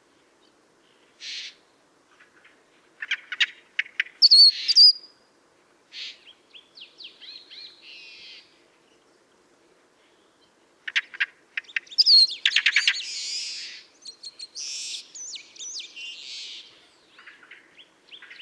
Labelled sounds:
Chilean Mockingbird (Mimus thenca)
- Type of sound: song